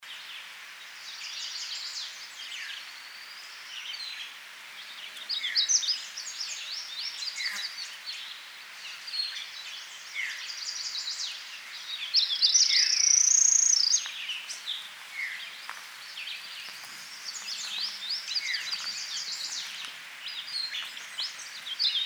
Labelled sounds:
Magnolia Warbler (Setophaga magnolia)
- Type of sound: call, song
- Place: S of Old Mine Rd X Millbrook Rd, Delaware Water Gap area, Warren Co., NJ, United States
- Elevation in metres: 130
- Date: 2012-05-18 12:05
- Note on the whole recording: Natural song from the same male as in XC101922 perched about 8-10m up in fir along road. At end, it was part of a chase with another warbler (same species?)